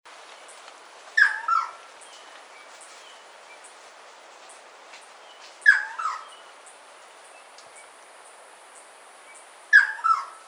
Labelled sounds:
Red-breasted Coua (Coua serriana)
- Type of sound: call
- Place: Masoala National Park, Madagascar
- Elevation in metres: 20
- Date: 2012-10-28